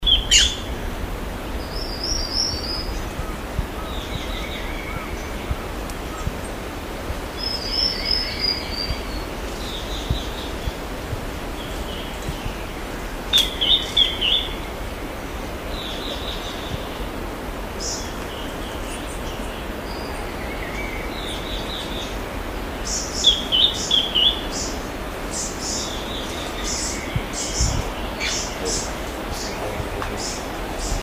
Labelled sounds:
Ferruginous Antbird (Drymophila ferruginea)
- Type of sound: song
- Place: Vassouras - RJ, Brazil
- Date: 2007-09-01 09:20
- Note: Hotel Galo Vermelho area